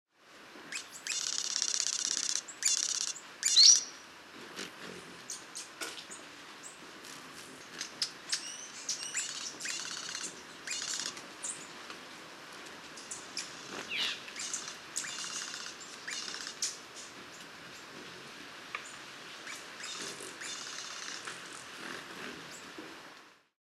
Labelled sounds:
Bronze-tailed Plumeleteer (Chalybura urochrysia)
- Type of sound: song
- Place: Cerro Azul area, Panama
- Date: 2015-02-23 9:00